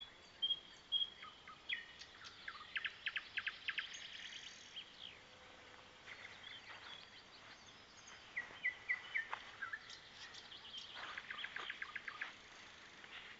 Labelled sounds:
Thrush Nightingale (Luscinia luscinia)
- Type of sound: song
- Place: Poretskiy rayon, Chuvashia, Russian Federation
- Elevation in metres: 70
- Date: 2013-06-11 04:00